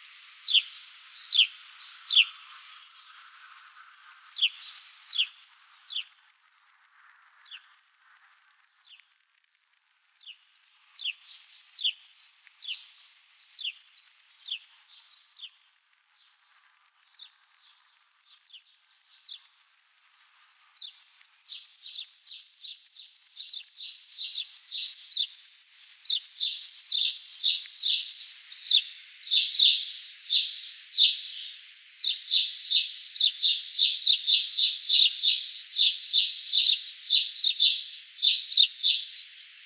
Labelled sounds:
Eurasian Blue Tit (Cyanistes caeruleus)
- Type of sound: song